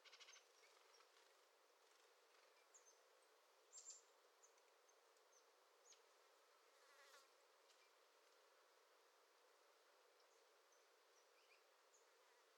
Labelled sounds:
Juniper Titmouse (Baeolophus ridgwayi)